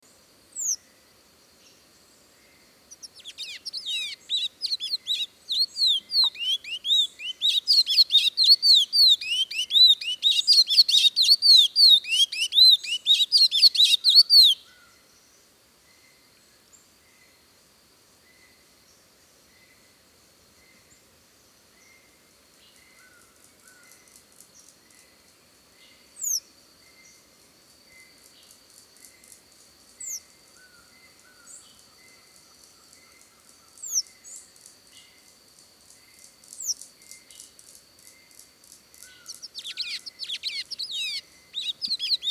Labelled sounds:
Azure-shouldered Tanager (Thraupis cyanoptera)
- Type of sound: song
- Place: Boa Nova, Wet Forest, state of Bahia, Brazil
- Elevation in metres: 700
- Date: 2020-12-13 08:30